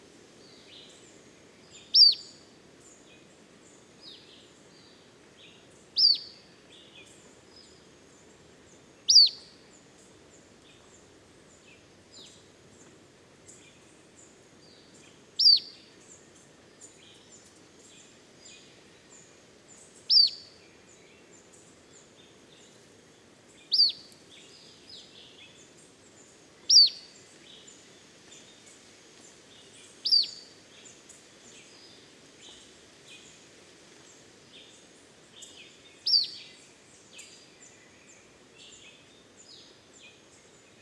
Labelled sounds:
Caribbean Elaenia (Elaenia martinica)
- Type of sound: call